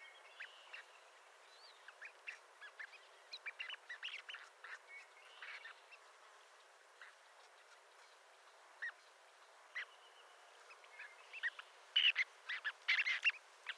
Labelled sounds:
Dunlin (Calidris alpina)